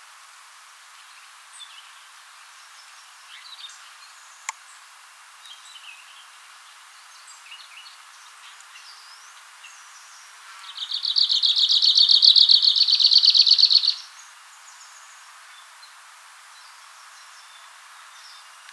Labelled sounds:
Arctic Warbler (Phylloscopus borealis)
- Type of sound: song